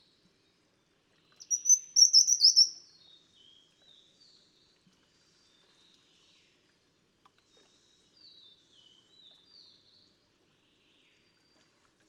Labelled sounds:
Taiwan Cupwing (Pnoepyga formosana)
- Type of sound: song
- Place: Blue Gate Trail, nr Renai Township, Nantou County, Taiwan
- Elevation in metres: 2200
- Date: 2018-06-30 6:01
- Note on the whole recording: Tascam DR100 MKIII + Telinga Stereo Pro 8 MKII + 22" Paralobe About 5m away